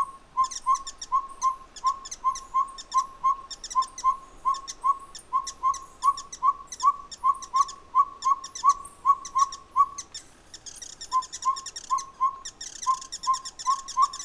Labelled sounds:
Costa Rican Pygmy Owl (Glaucidium costaricanum)
- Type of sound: song